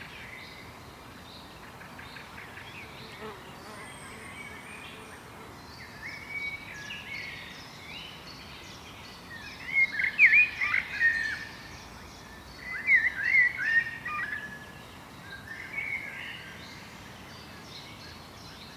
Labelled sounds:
Common Blackbird (Turdus merula)
- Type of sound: song